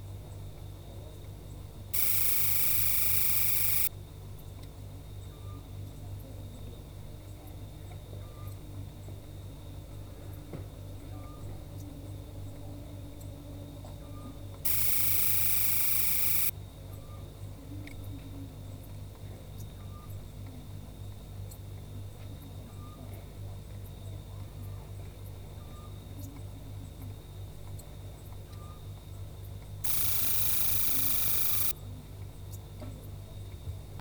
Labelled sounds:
Ferdinand's Bush-cricket (Rhacocleis ferdinandi)
- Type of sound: calling song